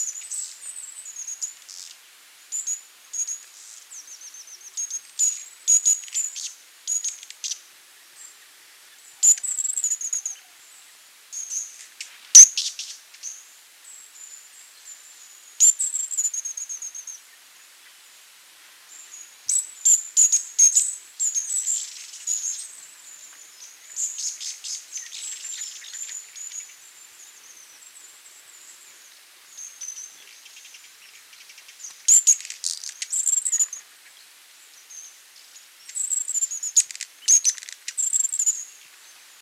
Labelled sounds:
Green-backed Firecrown (Sephanoides sephaniodes)